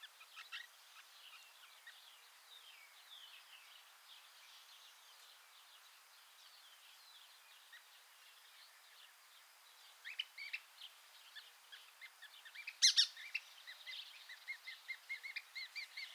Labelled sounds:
Western Kingbird (Tyrannus verticalis)